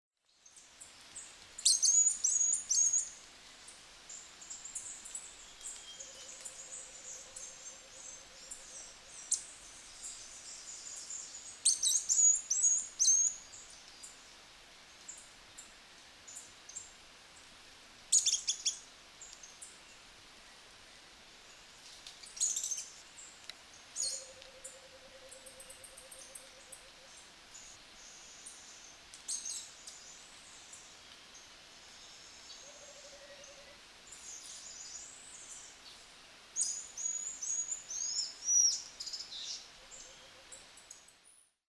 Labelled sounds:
White-tailed Tyrannulet (Mecocerculus poecilocercus)
- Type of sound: song
- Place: Tandayapa Valley, Pichincha, Ecuador
- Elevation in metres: 1800
- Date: 2012-01-14 10:50